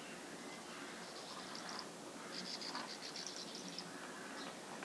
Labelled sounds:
Sand Martin (Riparia riparia)
- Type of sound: call, flight call
- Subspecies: riparia
- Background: Rook (Corvus frugilegus)
- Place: Knott End-on-Sea, Fylde, Lancashire, England, United Kingdom
- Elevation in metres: 0
- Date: 2017-05-10 08:08